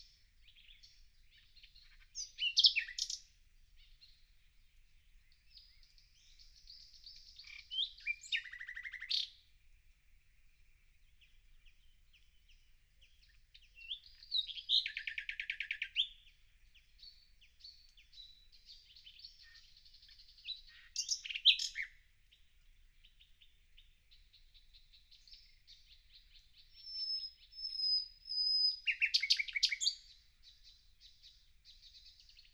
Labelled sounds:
Common Nightingale (Luscinia megarhynchos)
- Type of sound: song